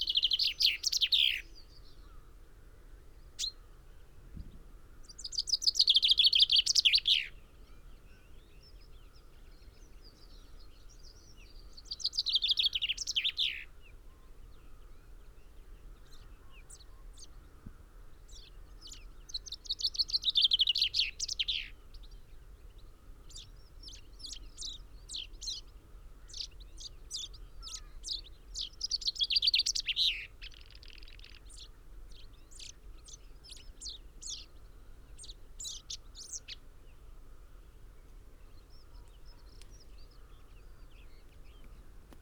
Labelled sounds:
Common Chaffinch (Fringilla coelebs)